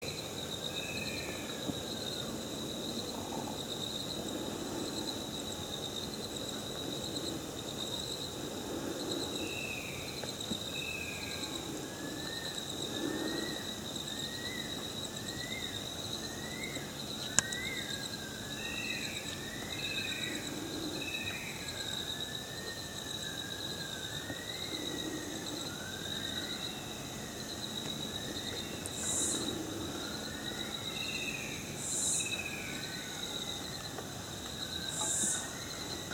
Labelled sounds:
Fan-tailed Cuckoo (Cacomantis flabelliformis)
- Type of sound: call
- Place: Lake Eacham, Queensland, Australia
- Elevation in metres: 750
- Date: 2014-04-20 05:00
- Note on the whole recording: Loudened 400%. Also a Bush Stone-curlew calling about a 1/3 of the way into the recording. The Fan-tailed Cuckoo called continuously for about an hour or so from 5am, well before the sun came up. It seem to alternate between 2 and 3 descending trills with about 10 seconds between each. In this particular recording there is only one phrase with the 3 trills. This bird was also heard calling after sunset the night before